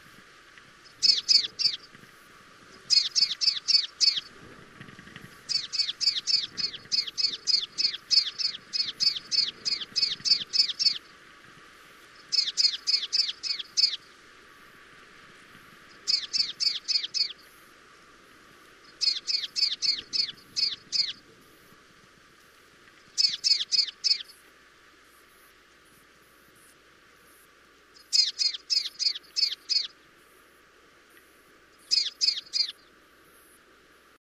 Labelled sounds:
Orange-breasted Sunbird (Anthobaphes violacea)
- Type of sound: call